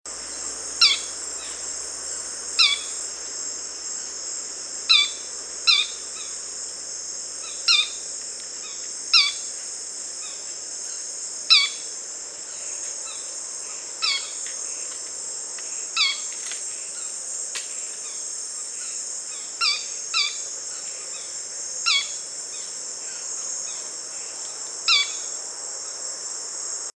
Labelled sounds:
Saffron-crested Tyrant-Manakin (Neopelma chrysocephalum)
- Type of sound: call
- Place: Reserva Biologica da Campina, north of Manaus, Brazil
- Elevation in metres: 80
- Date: 2004-07-31 10:22
- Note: campina